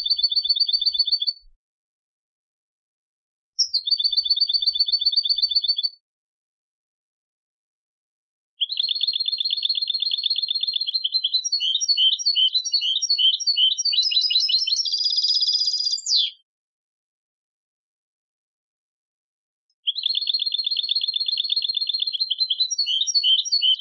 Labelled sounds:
European Goldfinch (Carduelis carduelis)
- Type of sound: song